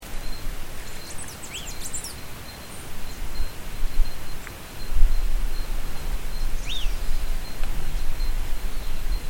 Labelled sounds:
Mountain Elaenia (Elaenia frantzii)
- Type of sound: song
- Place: Reserva Guaquira, Vereda Pueblo Nuevo, Ubaque, Cundinamarca, Colombia
- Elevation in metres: 2800
- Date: 2017-03-19 17:00
- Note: Three individual were seen and heard on chusquea stands. Recording distance was 10 meters